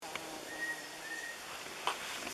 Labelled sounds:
Yellow-breasted Antpitta (Grallaria flavotincta)
- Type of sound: song
- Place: Ciudad Bolívar, Antioquia, Colombia
- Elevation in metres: 2500
- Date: 2017-01-29 09:00
- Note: No estoy seguro si sea Grallaria nuchalis, puesto que esta cantó durante 2 minutos y siempre vocalizaba solo estas dos notas